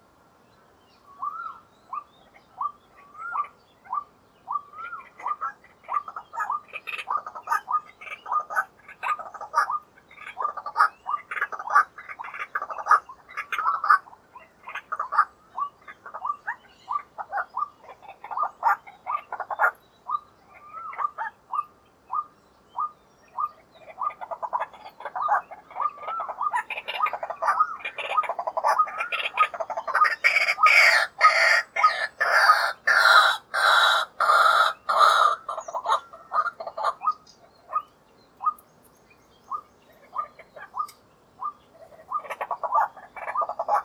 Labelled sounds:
White-breasted Waterhen (Amaurornis phoenicurus)
- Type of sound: call, song
- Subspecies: phoenicurus
- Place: Benchakitti Park (near Bangkok), Khlong Toei, Krung Thep Maha Nakhon, Thailand
- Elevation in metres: 0
- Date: 2023-12-15 10:23